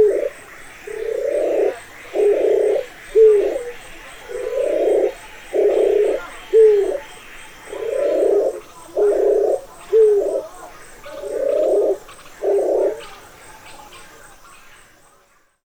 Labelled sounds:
Adamawa Turtle Dove (Streptopelia hypopyrrha)
- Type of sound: song